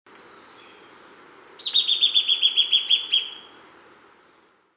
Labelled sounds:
Lesser Woodcreeper (Xiphorhynchus fuscus)
- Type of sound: song
- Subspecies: fuscus
- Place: Itatiaia National Park. Agulhas Negras road, Brazil
- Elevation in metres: 1800
- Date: 2001-03-17 05:53
- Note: High altitude montane forest